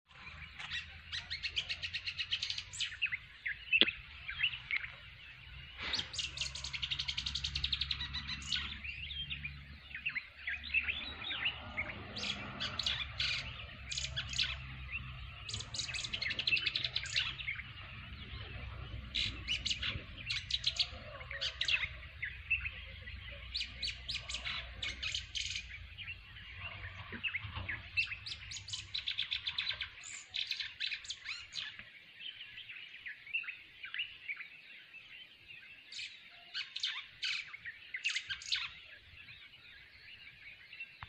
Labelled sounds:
White-browed Sparrow-Weaver (Plocepasser mahali)
- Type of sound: song
- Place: Mandegee farm, oloitoktok, Kenya
- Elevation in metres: 1500
- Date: 2020-12-11 5:49